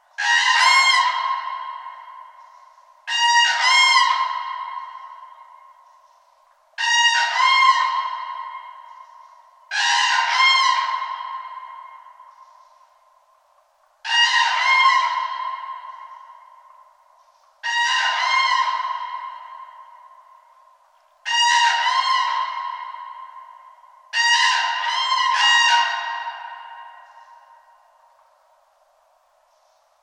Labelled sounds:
Common Crane (Grus grus)
- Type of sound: call